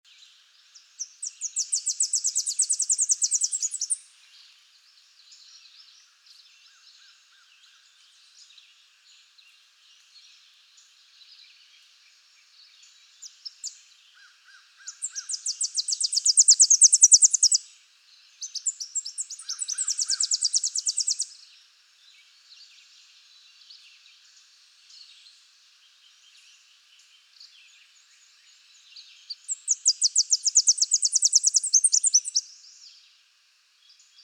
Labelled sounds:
Tennessee Warbler (Leiothlypis peregrina)
- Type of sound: call, song
- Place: McCormack Lake, Mark Twain NF, MO, United States
- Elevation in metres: 180
- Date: 2023-05-11 08:38